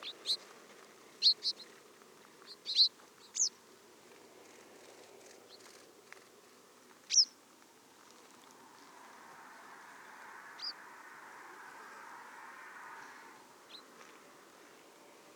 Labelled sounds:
Pallas's Reed Bunting (Emberiza pallasi)
- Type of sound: flight call
- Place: Altanteel, Zereg, Khovd, Mongolia
- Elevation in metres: 1100
- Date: 2022-09-02 09:30